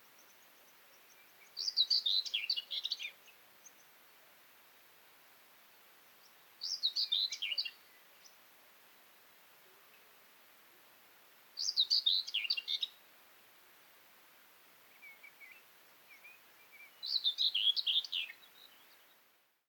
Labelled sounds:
Common Whitethroat (Curruca communis)
- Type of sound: song